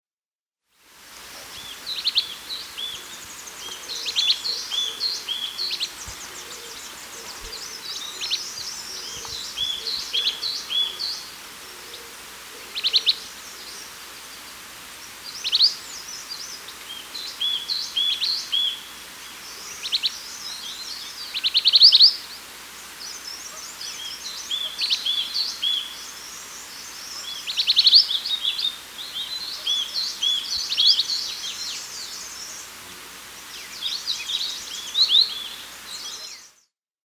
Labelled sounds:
Long-tailed Minivet (Pericrocotus ethologus)
- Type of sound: call, song
- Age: adult
- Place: Above Nagitar, Sankhuwasabha (near Tamku), Koshi, Eastern Development Region, Nepal
- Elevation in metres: 2300
- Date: 1990-03-27 08:00
- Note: Himalayan Black-lored Tit sings its rolling whistle 8X during the recording